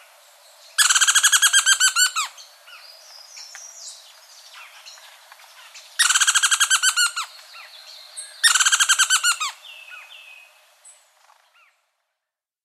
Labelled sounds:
Sepia-capped Flycatcher (Leptopogon amaurocephalus)
- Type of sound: call
- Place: Parque Estadual Intervales, SP, Brazil
- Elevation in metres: 800
- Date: 2016-09-14 06:50